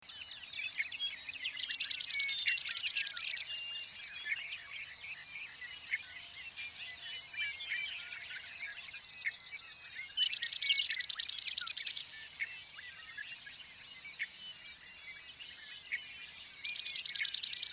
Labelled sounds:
Worthen's Sparrow (Spizella wortheni)
- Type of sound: song
- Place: San Rafael, Nuevo León, Mexico
- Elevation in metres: 1900
- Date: 2016-06-09 06:55
- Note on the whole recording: natural vocalization; daytime song from an individual perched on top of a bush in a fairly dense stand of saltbush and other shrubs, near a small prairie-dog colony. Individual #6 from that morning